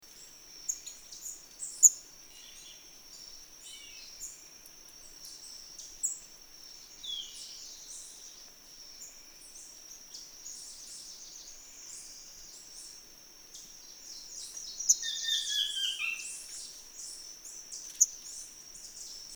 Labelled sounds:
Vermilion Tanager (Calochaetes coccineus)
- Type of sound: call
- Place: Santa Cecilia track, above Paquisha, Zamora-Chinchipe, Ecuador
- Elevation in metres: 1250
- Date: 2011-08-11 17:00
- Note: natural vocalization; calls from one of a pair in a large mixed species flock